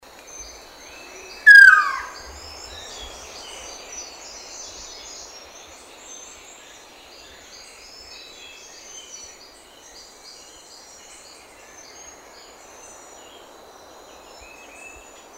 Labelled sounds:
Red-breasted Coua (Coua serriana)
- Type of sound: song
- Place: Chez Arol, Masoala NP, Madagascar
- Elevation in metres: 200
- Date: 2013-12-06 08:30